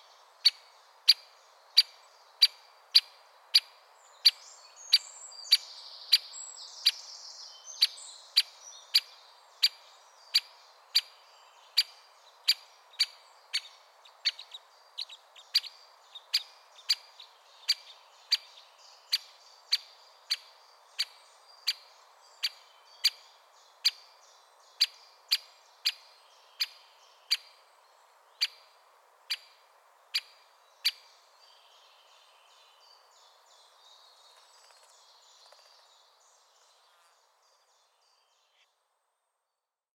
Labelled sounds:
Great Spotted Woodpecker (Dendrocopos major)
- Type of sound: call